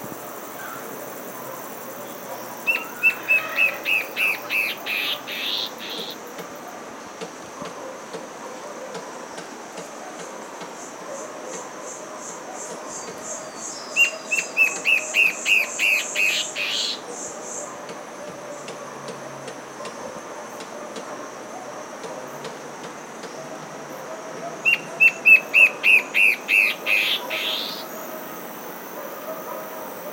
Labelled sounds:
Peruvian Warbling Antbird (Hypocnemis peruviana)
- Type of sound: song